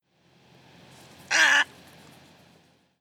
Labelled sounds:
Little Egret (Egretta garzetta)
- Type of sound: flight call
- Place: Lisle-sur-Tarn, Tarn, Occitanie, France
- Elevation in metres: 130
- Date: 2020-07-02 17:55